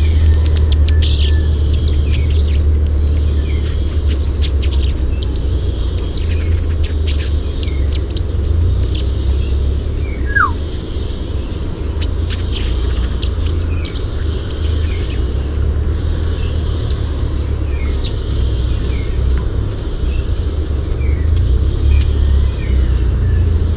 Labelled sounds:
Scaly-breasted Hummingbird (Phaeochroa cuvierii)
- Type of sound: song